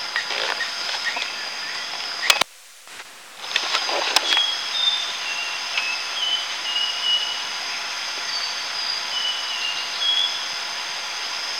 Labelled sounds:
Northern Nightingale-Wren (Microcerculus philomela)
- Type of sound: song